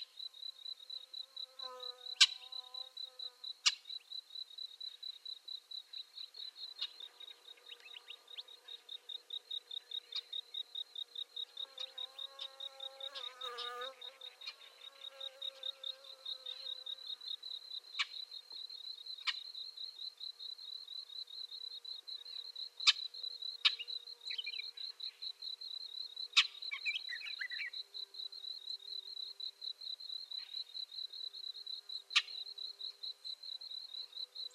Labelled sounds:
Scott's Oriole (Icterus parisorum)